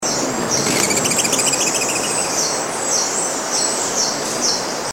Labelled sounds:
Purple-bibbed Whitetip (Urosticte benjamini)
- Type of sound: call
- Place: Tandayapa Bird Lodge, Tandayapa Valley, Pichincha, Ecuador
- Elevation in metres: 1750
- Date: 2007-03-02 18:00
- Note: Recorded at feeders